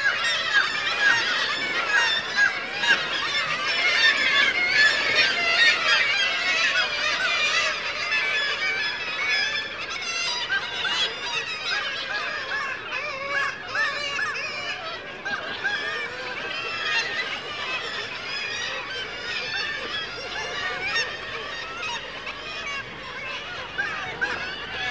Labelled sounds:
Black-legged Kittiwake (Rissa tridactyla)
- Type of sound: call